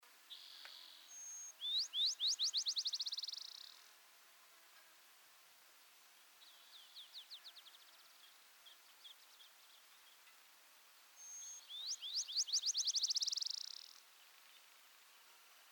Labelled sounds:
Black-chinned Sparrow (Spizella atrogularis)
- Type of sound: song
- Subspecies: cana
- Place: Santa Ana River Valley, San Bernardino Mountains, United States
- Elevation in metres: 2200
- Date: 2001-06-03 08:45
- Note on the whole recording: Individual No 3 recorded today